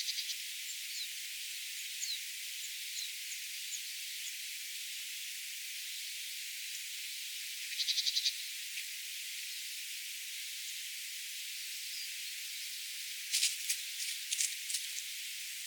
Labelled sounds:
Great Tit (Parus major)
- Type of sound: alarm call